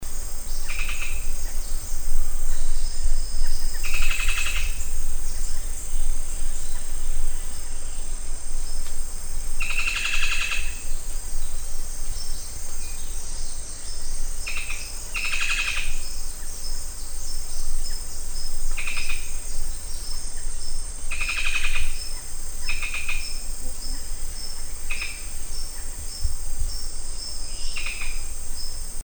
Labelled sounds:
Ashy Woodpecker (Mulleripicus fulvus)
- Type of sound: call
- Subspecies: fulvus
- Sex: male
- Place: Palau Batudaka, Togian Islands, nr Taningkola, Indonesia
- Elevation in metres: 60
- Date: 2011-06-22 07:30